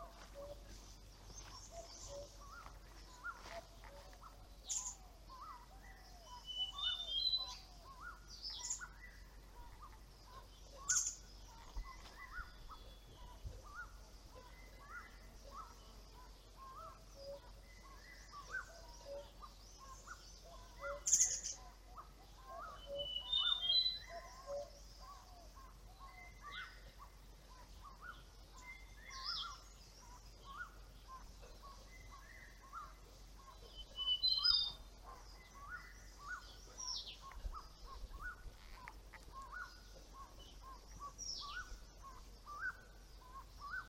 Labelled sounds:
Striated Laughingthrush (Grammatoptila striata)
- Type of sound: call